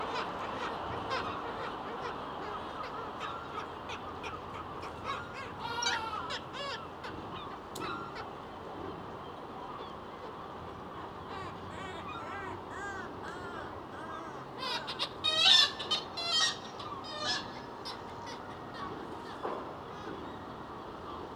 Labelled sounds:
Black-legged Kittiwake (Rissa tridactyla)
- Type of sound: call, song
- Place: Boulogne-sur-Mer, Pas-de-Calais, Nord-Pas-de-Calais Picardie, France
- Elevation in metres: 10
- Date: 2018-04-07 07:30